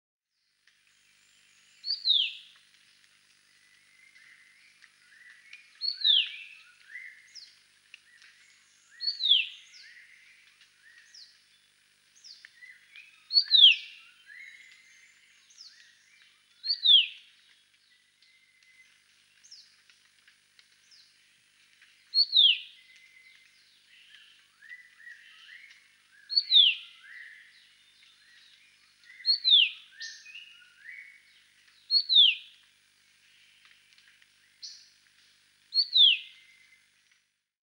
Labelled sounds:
Buff-breasted Babbler (Pellorneum tickelli)
- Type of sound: song
- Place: Telecom loop. Fraser's Hill (Bukit Fraser), Pahang, Malaysia
- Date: 2014-05-25 07:45